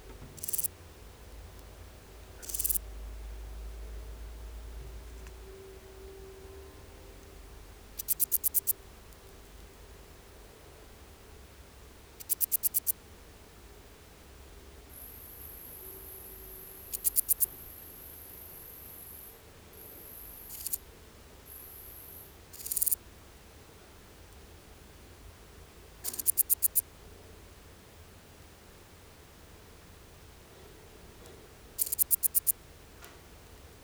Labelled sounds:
Sardinian Straw Grasshopper (Euchorthippus sardous)
- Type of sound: calling song